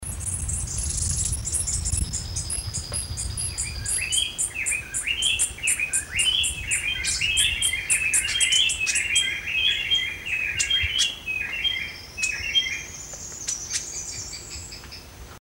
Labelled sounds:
Grey-breasted Wood Wren (Henicorhina leucophrys)
- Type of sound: song
- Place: Pichincha: ridge between Río Mindo and Río Nambillo, 3 km SE Mindo, Ecuador
- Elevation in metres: 1500
- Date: 2009-02-10 09:40